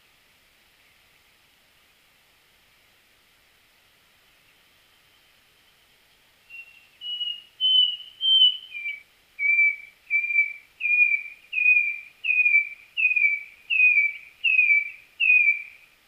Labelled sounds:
Brushland Tinamou (Nothoprocta cinerascens)
- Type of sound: Song